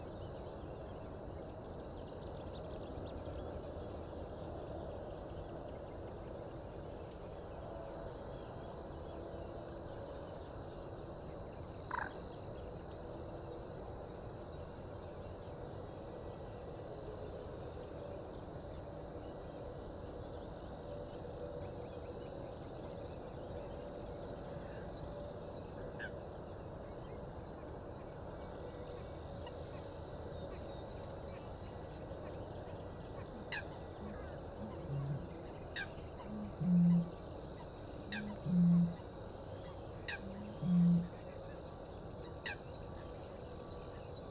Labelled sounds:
Eurasian Bittern (Botaurus stellaris)
- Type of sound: song